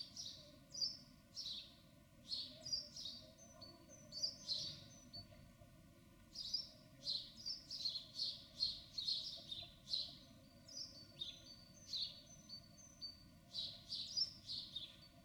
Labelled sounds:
House Sparrow (Passer domesticus)